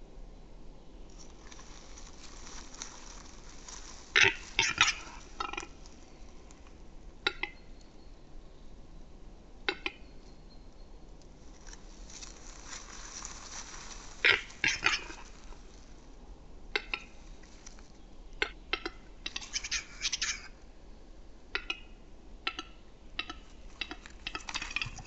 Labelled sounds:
Western Capercaillie (Tetrao urogallus)